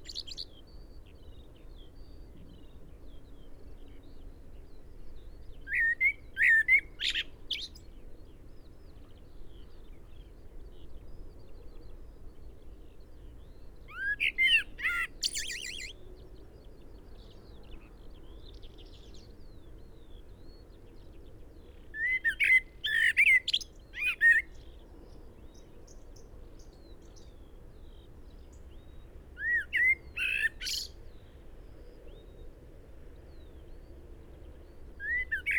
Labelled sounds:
Common Blackbird (Turdus merula)
- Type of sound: song